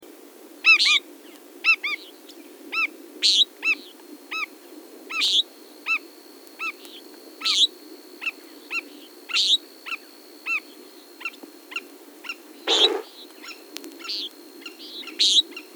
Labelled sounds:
Common Nighthawk (Chordeiles minor)
- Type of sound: call, booming
- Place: Anahuac, Chambers County, Texas, United States
- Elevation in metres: 0
- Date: 2018-05-23